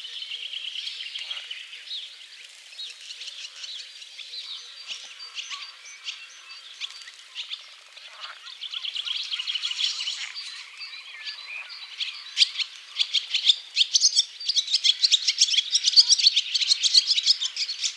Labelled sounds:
Barn Swallow (Hirundo rustica)